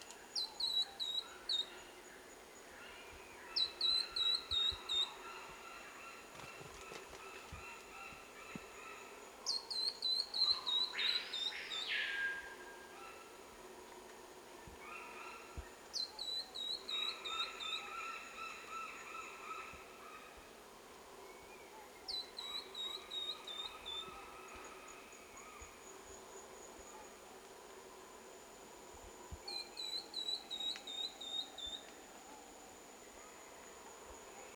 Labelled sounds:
Dusky Leaftosser (Sclerurus obscurior)
- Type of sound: song